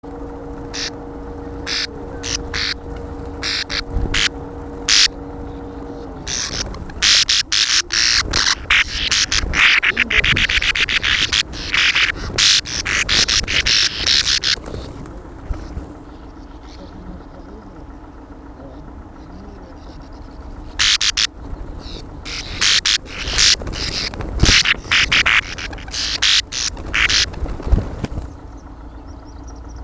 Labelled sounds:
Sand Martin (Riparia riparia)
- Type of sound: alarm call, call, flight call
- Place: Morgaushskiy Rayon, Chuvashia, Russian Federation
- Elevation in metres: 60
- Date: 2020-06-17 20:00